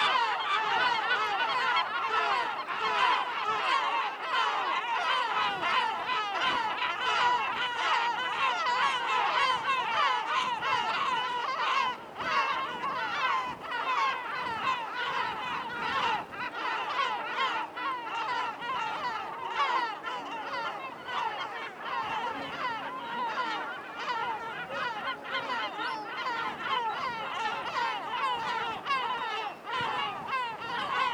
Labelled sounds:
Yellow-legged Gull (Larus michahellis)